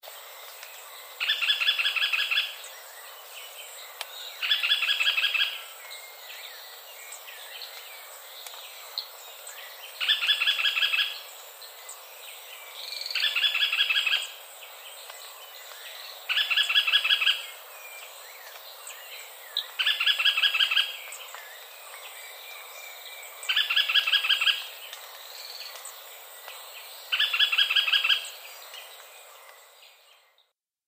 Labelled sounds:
White-eyed Foliage-gleaner (Automolus leucophthalmus)
- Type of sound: call
- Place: Fazenda Angelim, Ubatuba, SP, Brazil
- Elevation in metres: 30
- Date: 2015-10-06 05:50